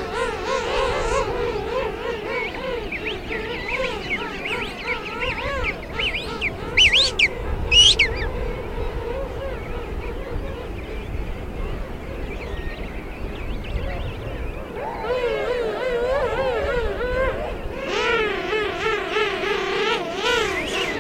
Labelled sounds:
King Penguin (Aptenodytes patagonicus)